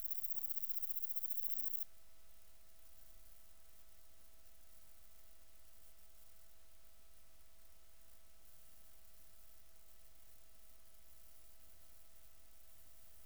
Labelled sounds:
Pyrenean Bush-cricket (Antaxius hispanicus)